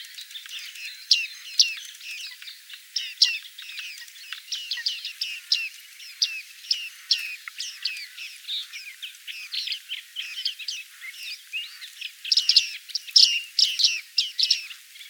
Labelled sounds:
Bearded Reedling (Panurus biarmicus)